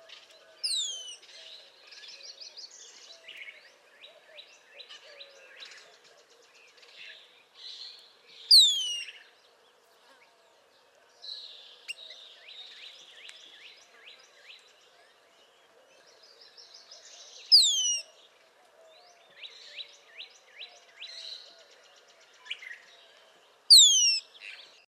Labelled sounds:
Rose-throated Becard (Pachyramphus aglaiae)
- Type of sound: call